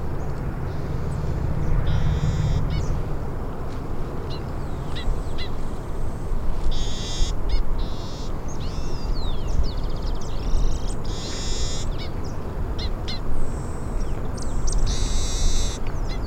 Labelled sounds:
Red-breasted Blackbird (Leistes militaris)
- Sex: male
- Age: adult
- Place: San Francisco de Borja (Virgilio Davila) (near San Fransisco de Borja), Quijos, Napo, Ecuador
- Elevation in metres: 1800
- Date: 2010-08-15 15:00